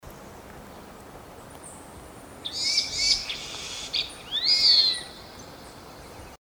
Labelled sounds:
Jamaican Blackbird (Nesopsar nigerrimus)
- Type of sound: song
- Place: Woodside Track, Hardwar Gap, St. Andrew Parish, Jamaica
- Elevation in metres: 1200
- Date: 2018-02-14 10:30